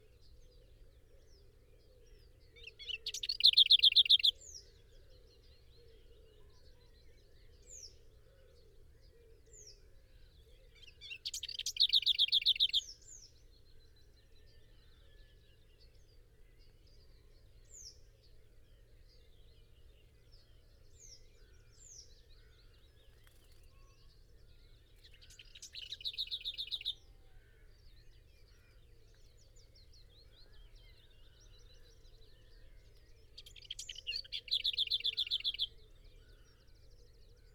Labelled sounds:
Lesser Whitethroat (Curruca curruca)
- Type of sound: song
- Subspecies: curruca
- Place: Ryedale District, (near Helperthorpe), North Yorkshire, England, United Kingdom
- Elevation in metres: 80
- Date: 2019-05-15 05:42